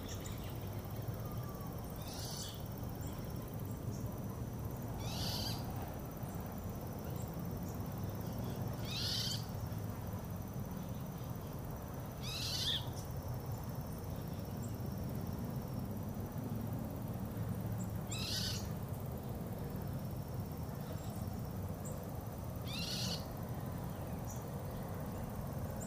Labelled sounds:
Orange-billed Nightingale-Thrush (Catharus aurantiirostris)